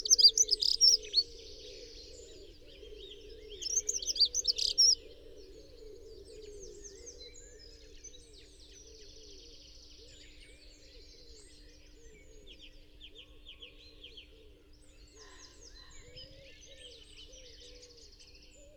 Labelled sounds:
Dunnock (Prunella modularis)
- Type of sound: song
- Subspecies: occidentalis
- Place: Ryedale District (near Helperthorpe), North Yorkshire, England, United Kingdom
- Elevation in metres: 80
- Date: 2018-04-07 05:07